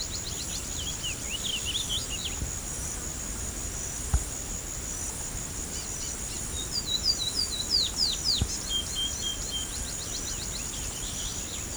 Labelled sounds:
Morelet's Seedeater (Sporophila morelleti)